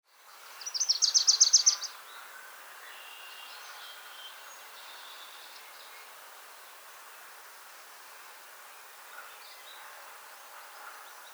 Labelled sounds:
Wilson's Warbler (Cardellina pusilla)
- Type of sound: song
- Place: Marais Léon-Provancher, Portneuf, Québec, Canada
- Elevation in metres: 10
- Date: 2017-05-20 08:10